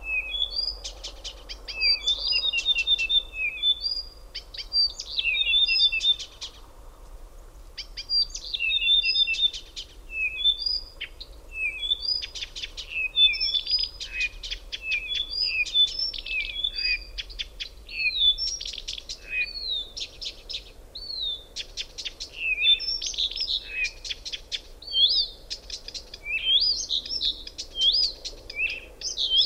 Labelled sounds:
Blyth's Reed Warbler (Acrocephalus dumetorum)